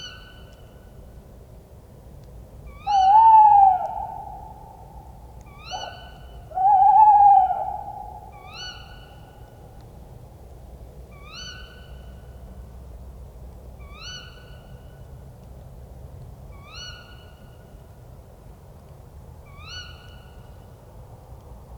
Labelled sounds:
Tawny Owl (Strix aluco)